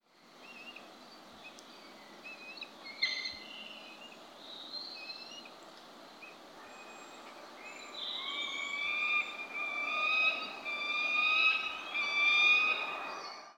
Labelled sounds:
Peregrine Falcon (Falco peregrinus)
- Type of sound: call
- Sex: female, male
- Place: Lycksele Municipality, Västerbottens län, Sweden
- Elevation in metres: 220
- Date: 2020-06-18 16:00
- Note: Recorded during regional survey of Peregrine nesting sites. Locality undisclosed